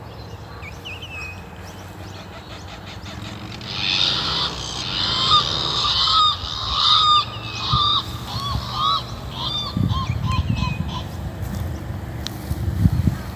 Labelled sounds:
Channel-billed Cuckoo (Scythrops novaehollandiae)
- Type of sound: flight call
- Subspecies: novaehollandiae
- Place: Nudgee Beach, Brisbane City, Queensland, Australia
- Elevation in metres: 0
- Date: 2020-11-13 10:33
- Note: call made in flight by one of a pair